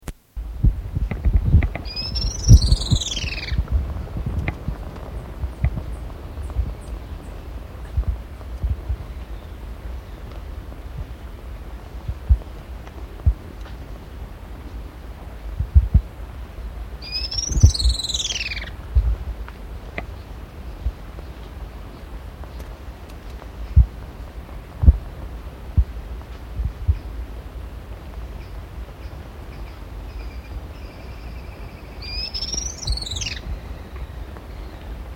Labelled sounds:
White-banded Tyrannulet (Mecocerculus stictopterus)
- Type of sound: call
- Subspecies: stictopterus
- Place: Cajanuma, Podocarpus NP, Ecuador
- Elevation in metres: 2500
- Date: 1999-10-10 13:00